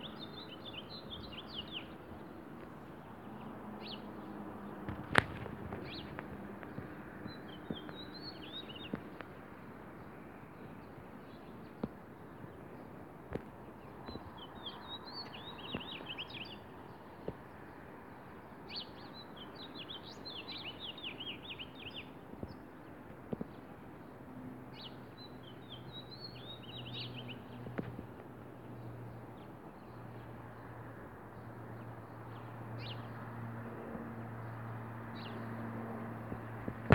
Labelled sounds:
House Finch (Haemorhous mexicanus)
- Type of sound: song